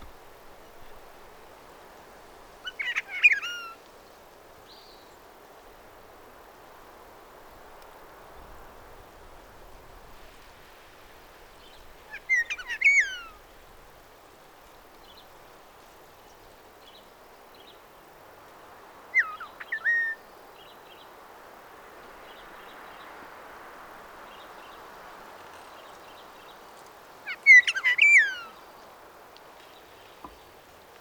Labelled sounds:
Red-winged Starling (Onychognathus morio)
- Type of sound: song